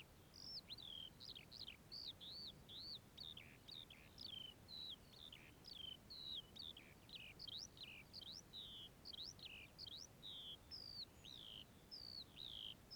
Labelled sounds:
Eurasian Skylark (Alauda arvensis)
- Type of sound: song